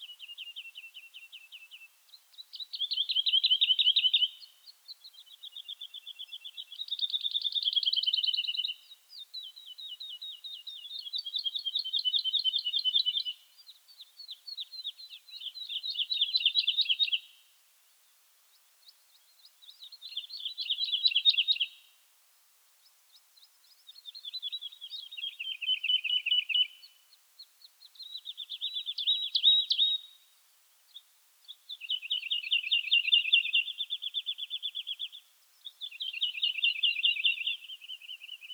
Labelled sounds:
Woodlark (Lullula arborea)
- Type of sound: song